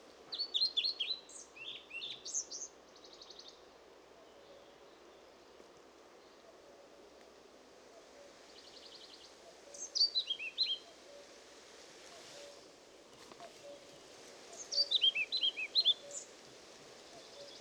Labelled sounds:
European Pied Flycatcher (Ficedula hypoleuca)
- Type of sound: song
- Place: Forêt Domaniale des Trois Pignons (near Arbonne-la-Forêt), Seine-et-Marne, Île-de-France, France
- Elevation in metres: 70
- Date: 2020-05-12 06:00